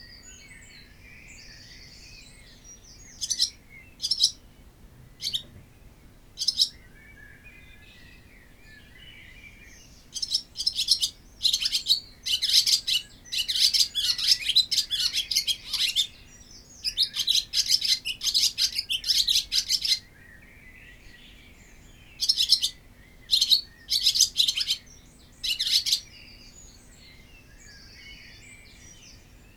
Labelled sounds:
Barn Swallow (Hirundo rustica)
- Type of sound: song